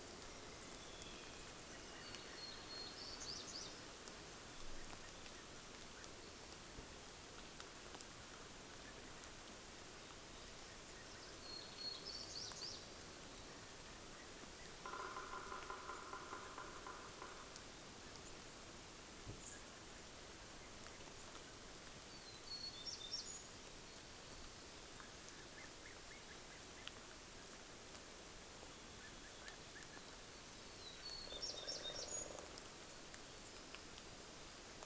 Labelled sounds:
Townsend's Warbler (Setophaga townsendi)
- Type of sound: song
- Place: Alder Island, Haida Gwaii, British Columbia, Canada
- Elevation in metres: 30
- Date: 2012-04-30 06:00